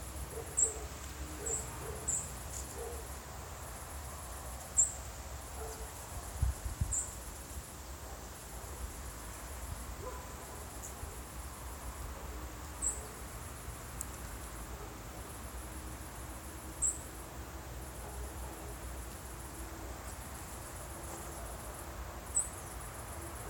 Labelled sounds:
Eurasian Nuthatch (Sitta europaea)
- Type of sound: call
- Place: Szczucin, Małopolskie, Poland
- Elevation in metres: 170
- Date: 2021-09-01 18:34
- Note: Bird calling on top of a tree